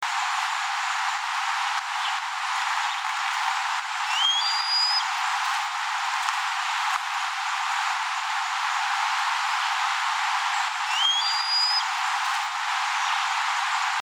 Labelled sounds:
Mantled Hawk (Pseudastur polionotus)
- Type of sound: flight call, song
- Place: Microregion of Caraguatatuba, São Paulo, Brazil
- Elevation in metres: 650
- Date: 2011-12-28 08:00